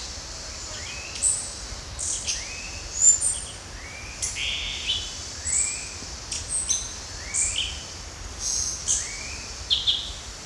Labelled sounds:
Makira Thrush (Zoothera margaretae)
- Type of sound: song